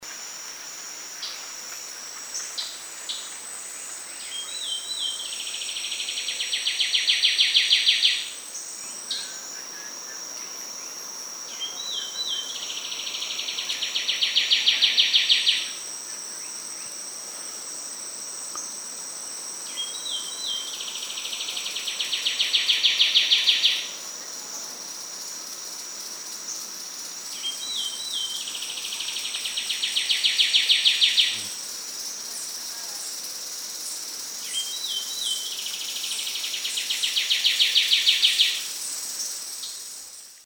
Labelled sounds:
Buff-rumped Warbler (Myiothlypis fulvicauda)
- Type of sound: song
- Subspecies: fulvicauda
- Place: Serrania de la Macarena. Caño Cristales, Colombia
- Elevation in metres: 255
- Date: 2011-08-11 12:11